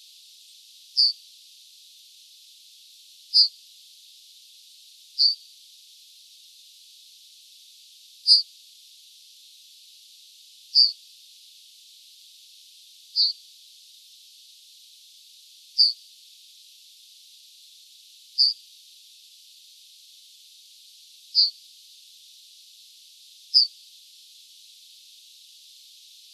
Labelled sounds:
Yellowhammer (Emberiza citrinella)